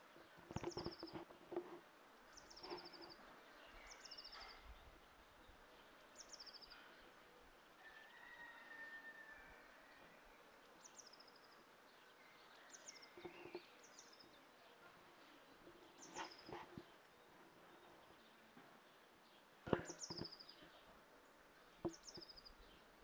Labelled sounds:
Eurasian Blue Tit (Cyanistes caeruleus)
- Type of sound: call
- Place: Faumont, Nord, Hauts-de-France, France
- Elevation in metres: 40
- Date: 2020-04-03 12:00